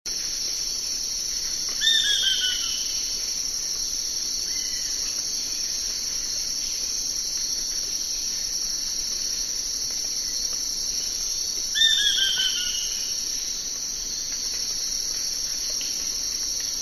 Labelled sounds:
Crimson-winged Woodpecker (Picus puniceus)
- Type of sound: call
- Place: Meratus, East Kalimantan, Borneo, Indonesia
- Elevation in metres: 150
- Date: 1997-08-30